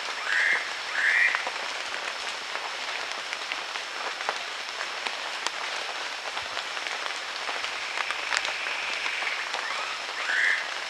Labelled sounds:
Cryptic Treehunter (Cichlocolaptes mazarbarnetti)